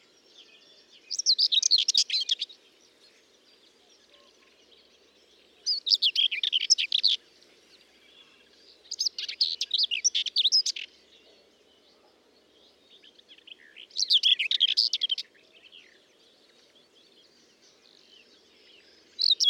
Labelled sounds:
Common Whitethroat (Curruca communis)
- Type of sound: song
- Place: Wageningen, Wageningen, Gelderland, Netherlands
- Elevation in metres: 10
- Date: 2017-05-27 06:00
- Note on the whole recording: In small trees or reeds, ~ 1-2m high. Typical song during flight